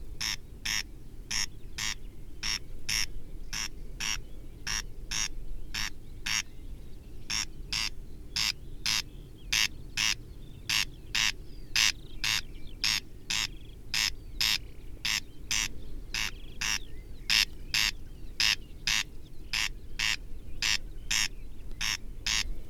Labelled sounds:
Corn Crake (Crex crex)
- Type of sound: song